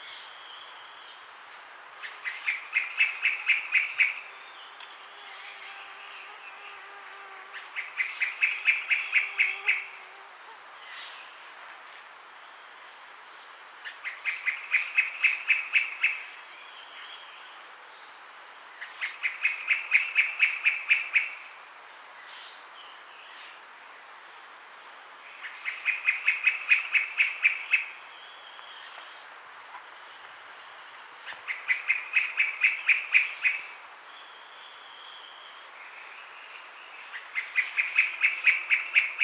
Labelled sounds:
White-collared Foliage-gleaner (Anabazenops fuscus)
- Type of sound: song